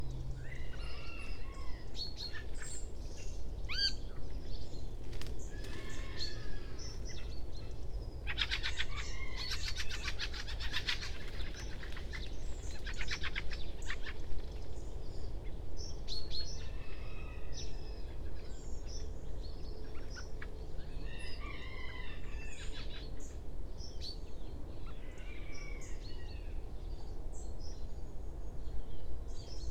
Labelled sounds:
Fieldfare (Turdus pilaris)
- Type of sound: call, flight call
- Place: Ryedale District (near West Heslerton), North Yorkshire, England, United Kingdom
- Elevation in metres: 170
- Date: 2016-10-26 08:41